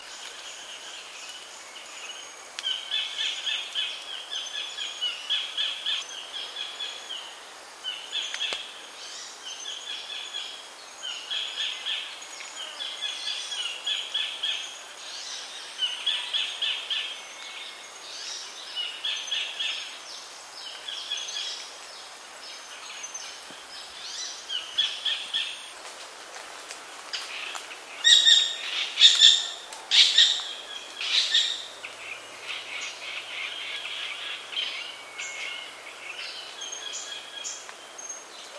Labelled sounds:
Collared Kingfisher (Todiramphus chloris)
- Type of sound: call
- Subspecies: laubmannianus
- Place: Mantanani Resort, Pulau Mantanani Besar, Sabah, Borneo, Malaysia
- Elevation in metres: 20
- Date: 2013-08-27 07:30